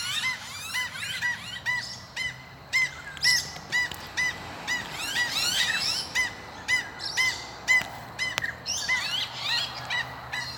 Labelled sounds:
Noisy Friarbird (Philemon corniculatus)
- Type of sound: call